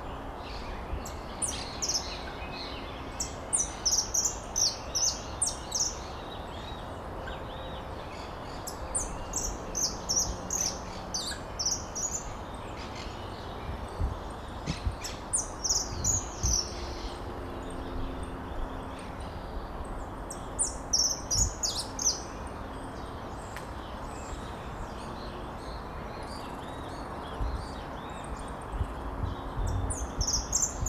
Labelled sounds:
Saffron Finch (Sicalis flaveola)
- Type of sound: song